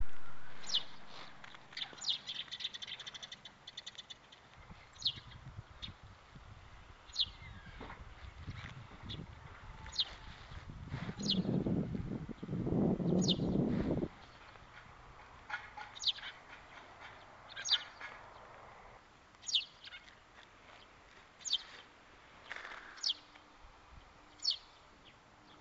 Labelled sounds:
Eurasian Tree Sparrow (Passer montanus)
- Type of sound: song
- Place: Gornomariyskiy rayon, Mari El Republic, Russian Federation
- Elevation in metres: 80
- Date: 2013-04-28 14:30